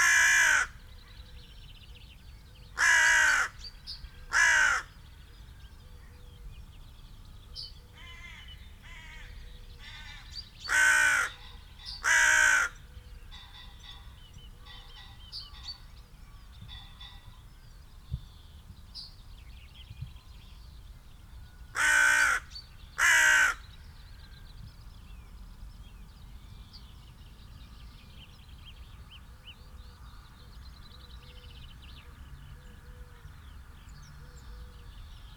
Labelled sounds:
Carrion Crow (Corvus corone)